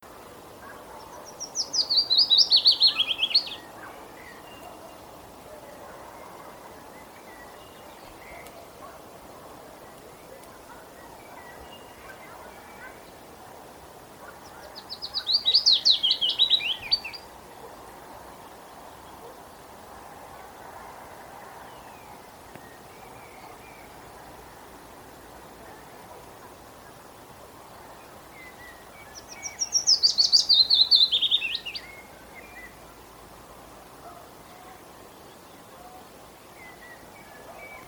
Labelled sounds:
Willow Warbler (Phylloscopus trochilus)
- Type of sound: song
- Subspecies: acredula
- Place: Kuligow, Mazowieckie region, Poland
- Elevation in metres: 60
- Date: 2009-04-13